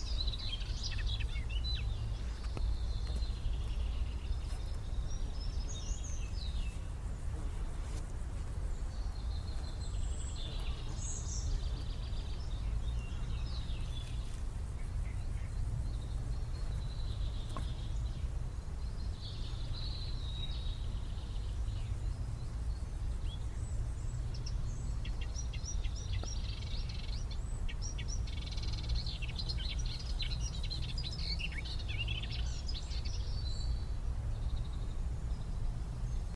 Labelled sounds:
Melodious Warbler (Hippolais polyglotta)
- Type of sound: Various songs types